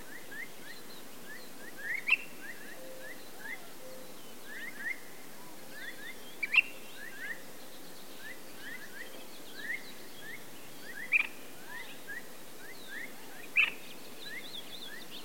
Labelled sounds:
Ash-throated Flycatcher (Myiarchus cinerascens)
- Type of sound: call